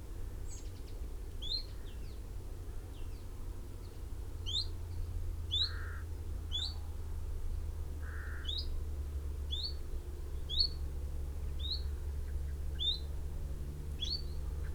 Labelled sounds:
Common Chiffchaff (Phylloscopus collybita)
- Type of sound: call